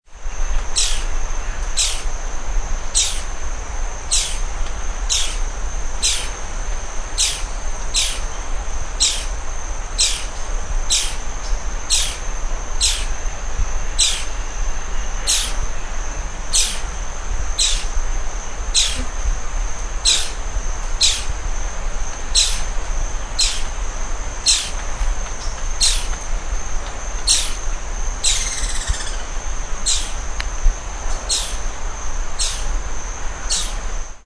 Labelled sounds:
Southern Chestnut-tailed Antbird (Sciaphylax hemimelaena)
- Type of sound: call
- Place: Pantiacolla Lodge, Manu, Madre de Dios, Peru
- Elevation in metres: 450
- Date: 2010-10-25 11:45
- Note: Female. Near edge of terra firme at top of riverbank. Probably agitated by our presence